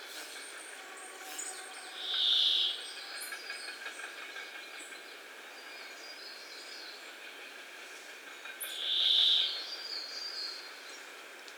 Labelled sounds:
Dark-sided Flycatcher (Muscicapa sibirica)